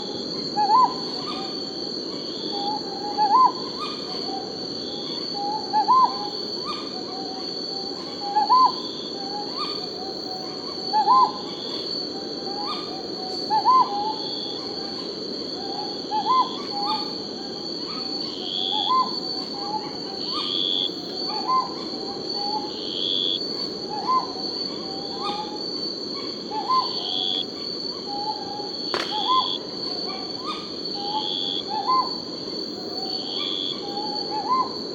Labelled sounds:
Ryukyu Scops Owl (Otus elegans)
- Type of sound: call, duet
- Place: Orchid Island, Taiwan
- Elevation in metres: 60
- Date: 2020-04-20 20:30